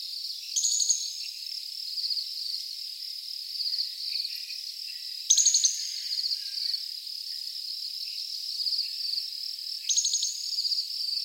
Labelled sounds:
Bukidnon Woodcock (Scolopax bukidnonensis)
- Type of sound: call
- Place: Mount Kitanglad Range Natural Park (near Malaybalay City), Bukidnon, Northern Mindanao, Philippines
- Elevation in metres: 1700
- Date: 2016-03-25 18:00